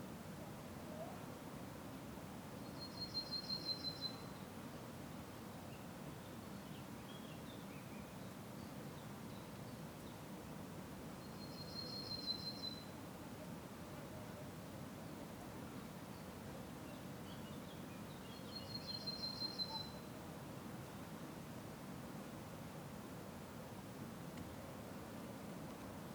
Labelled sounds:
Yellowhammer (Emberiza citrinella)